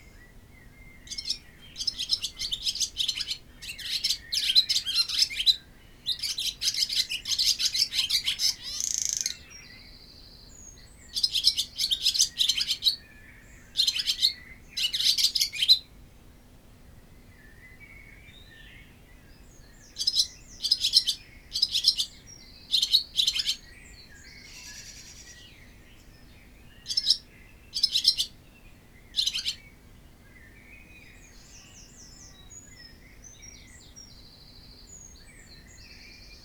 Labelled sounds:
Barn Swallow (Hirundo rustica)
- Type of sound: song